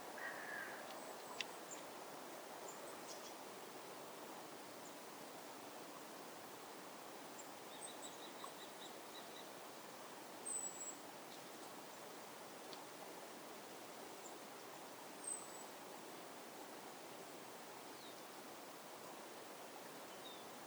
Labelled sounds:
Common Kestrel (Falco tinnunculus)
- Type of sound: call